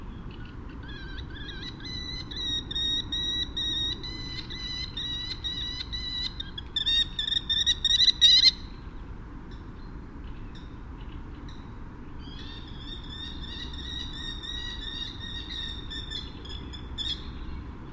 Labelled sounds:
Merlin (Falco columbarius)
- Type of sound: call
- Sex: female, male
- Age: adult
- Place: Tellervonkatu, City Center, Jyväskylä, Central Finland, Finland
- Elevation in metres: 100
- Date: 2024-04-17 05:30